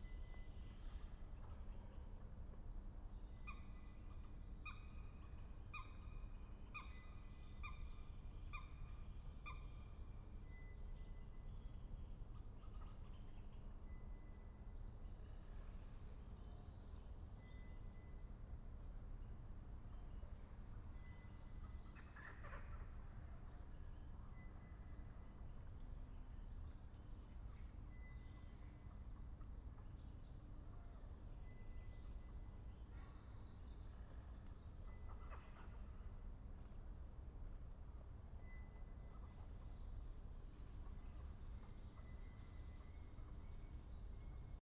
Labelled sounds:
Short-toed Treecreeper (Certhia brachydactyla)
- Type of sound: song